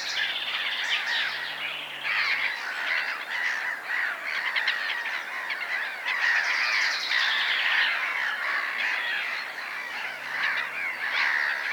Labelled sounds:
Black-headed Gull (Chroicocephalus ridibundus)
- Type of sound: call